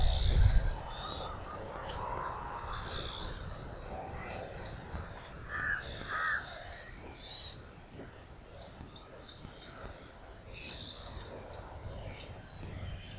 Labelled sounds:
Paddyfield Warbler (Acrocephalus agricola)
- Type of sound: call
- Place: Doddabomasandra Lake, Bengaluru, Bangalore Urban, Karnataka, India
- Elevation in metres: 900
- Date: 2014-12-25 11:00
- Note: A mixed group of Blyth's Reed, Clamorous and Paddyfield warblers. Noise reduction used